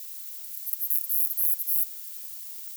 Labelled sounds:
Rambur's Saddle Bush-cricket (Callicrania ramburii)
- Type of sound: calling song
- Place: Arrondissement de Dax (near Saint-Paul-lès-Dax), Landes, Nouvelle-Aquitaine, France
- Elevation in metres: 20
- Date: 2021-07-15 21:00